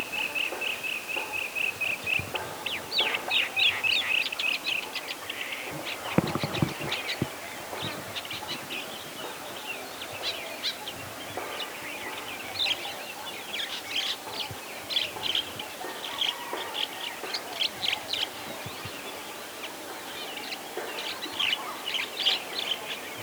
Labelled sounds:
Chestnut-headed Bee-eater (Merops leschenaulti)
- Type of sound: call
- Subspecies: leschenaulti
- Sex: female, male
- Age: adult
- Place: Khuang Pao, Chom Thong District, Chiang Mai, Thailand
- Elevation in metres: 300
- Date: 2024-02-27 16:00